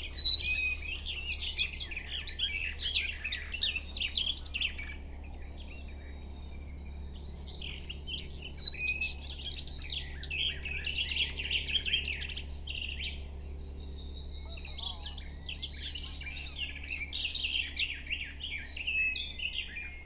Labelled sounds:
Blyth's Reed Warbler (Acrocephalus dumetorum)
- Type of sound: song